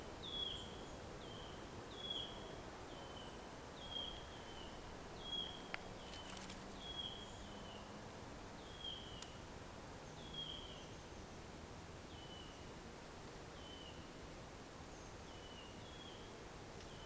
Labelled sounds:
Wood Warbler (Phylloscopus sibilatrix)
- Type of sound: alarm call
- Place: Ludwigsburg (near Vaihingen an der Enz), Stuttgart, Baden-Württemberg, Germany
- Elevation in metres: 320
- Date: 2017-07-22 20:48
- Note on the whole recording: Two Wood Warblers (pair)? high up on tall trees in deciduous forest. Alarm probably triggered by Common Buzzard Buteo buteo close to nest or fledglings. High-pass filter 400 Hz 6 dB